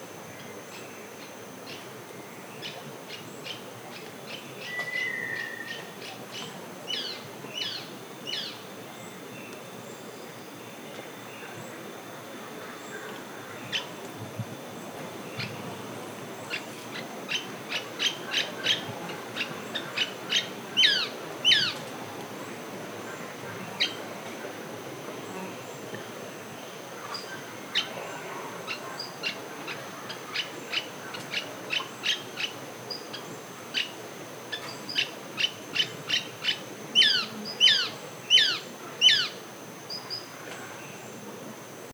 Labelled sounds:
Ochre-bellied Flycatcher (Mionectes oleagineus)
- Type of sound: call